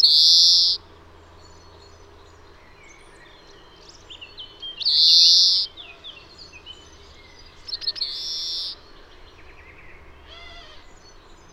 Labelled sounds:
European Greenfinch (Chloris chloris)
- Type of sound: song